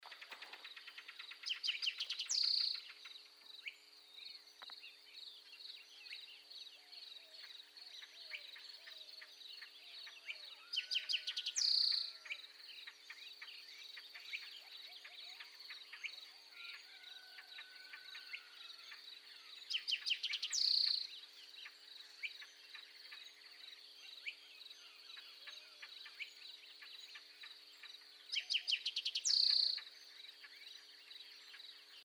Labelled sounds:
Spotted Towhee (Pipilo maculatus)
- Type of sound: song
- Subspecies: montanus
- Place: Portal, Arizona, United States
- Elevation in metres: 1400
- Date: 2009-07-04 05:09